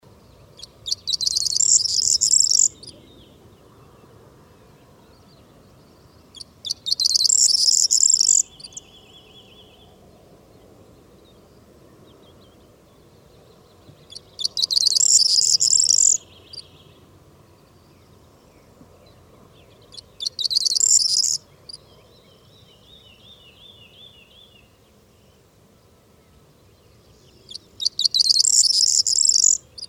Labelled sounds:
Corn Bunting (Emberiza calandra)
- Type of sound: song
- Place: Estaràs, La Segarra, Catalunya, Spain
- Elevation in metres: 600
- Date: 2023-03-19 08:30